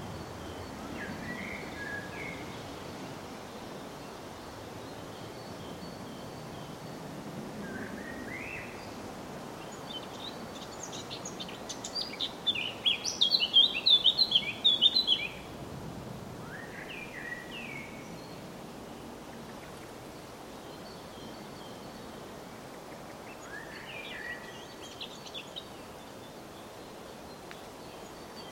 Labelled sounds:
Eurasian Blackcap (Sylvia atricapilla)